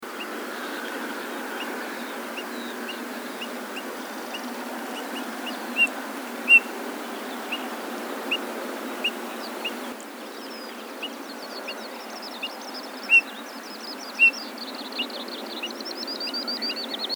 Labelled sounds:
Eurasian Bullfinch (Pyrrhula pyrrhula)
- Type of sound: call
- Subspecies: griseiventris
- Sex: male
- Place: Lake Furen (site 4) Hokkaido, Japan
- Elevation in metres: 0
- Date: 2013-06-23 06:30
- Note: Edge of pine forest, marshy area